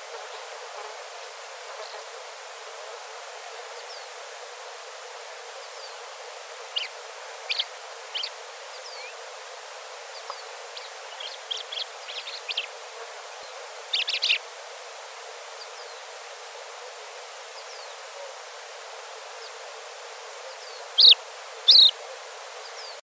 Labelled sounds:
Eurasian Skylark (Alauda arvensis)
- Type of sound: song